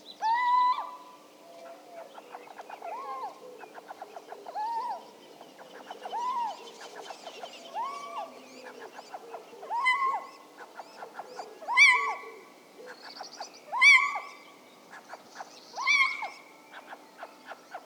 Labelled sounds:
Little Owl (Athene noctua)